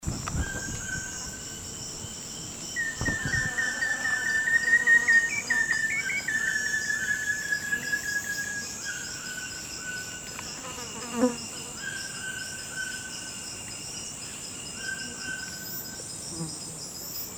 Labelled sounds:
Rufous-fronted Antthrush (Formicarius rufifrons)
- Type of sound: song
- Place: Portillo, S of Iberia, Madre de Dios, Peru
- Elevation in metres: 300
- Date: 2011-11-17 08:00
- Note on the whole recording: Song in response to playback from a bird walking on the ground on Guadua-dominated slope above creek with some Heliconia growth. Bird was collected (LSU)